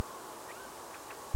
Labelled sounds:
Fieldfare (Turdus pilaris)
- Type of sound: flight call
- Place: Maarn, Utrechtse Heuvelrug, Utrecht, Netherlands
- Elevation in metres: 10
- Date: 2018-02-08 01:30
- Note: Recorder runs all night to record nocturnal migrants